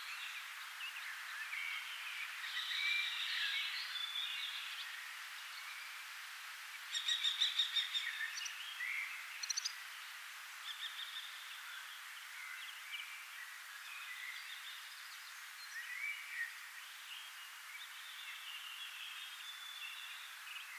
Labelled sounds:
Common Kestrel (Falco tinnunculus)